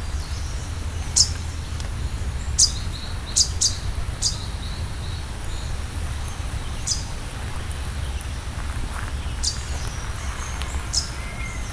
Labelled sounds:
Chestnut-capped Warbler (Basileuterus delattrii)
- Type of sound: call